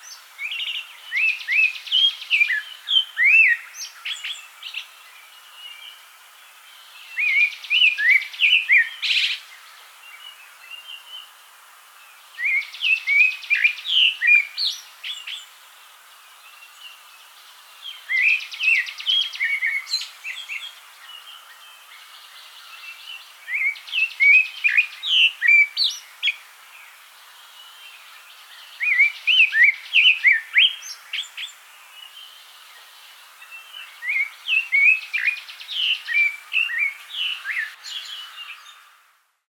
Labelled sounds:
Abyssinian Thrush (Turdus abyssinicus)
- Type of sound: song